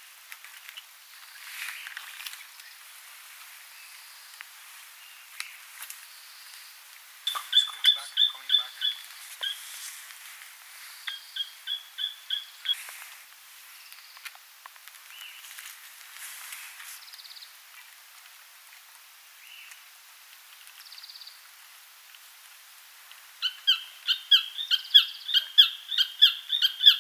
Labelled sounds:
Magellanic Tapaculo (Scytalopus magellanicus)
- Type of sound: call